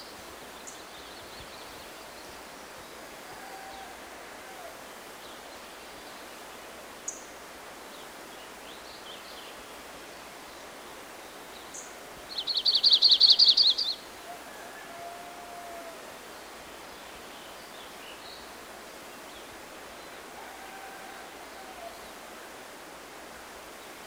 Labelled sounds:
Audubon's Warbler (Setophaga auduboni)
- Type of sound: song